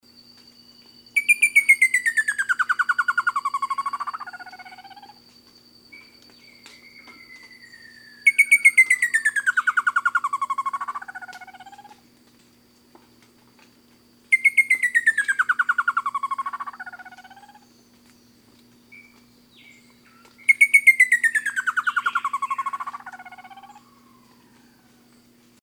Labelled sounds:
Slaty Bristlefront (Merulaxis ater)
- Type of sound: song
- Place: Ubatuba, SP. Folha Seca, Brazil
- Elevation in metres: 30
- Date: 2002-06-11 07:33
- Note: Humid forest at the foot of the Serra do Mar. Two birds singing